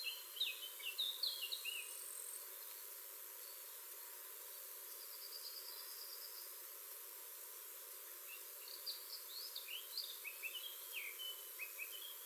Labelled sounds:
Eurasian Blackcap (Sylvia atricapilla)
- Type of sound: song